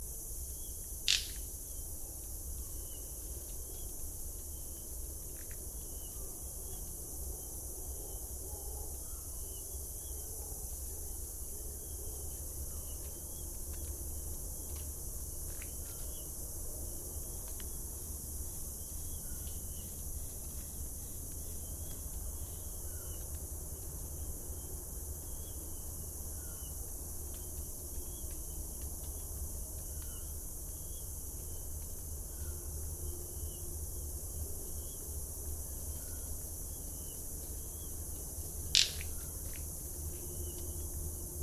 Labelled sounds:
White-collared Manakin (Manacus candei)
- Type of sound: song
- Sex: male
- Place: Ixhuatlan del Sureste, Veracruz, Mexico
- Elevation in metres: 30
- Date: 2015-07-16 09:30
- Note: The bird you see it's the bird you heard. White-collared-Manakin5329